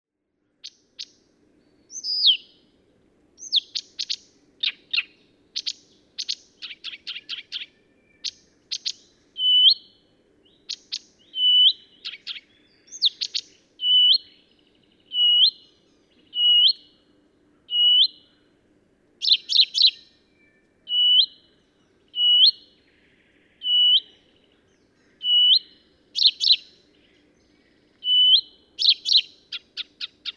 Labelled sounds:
Blyth's Reed Warbler (Acrocephalus dumetorum)
- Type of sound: song
- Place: Sobolewo, Podlaskie Voivodeship, Poland
- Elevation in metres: 140
- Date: 2019-06-13 02:00
- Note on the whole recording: Bird singing from shrubs near a wet forest patch with small water course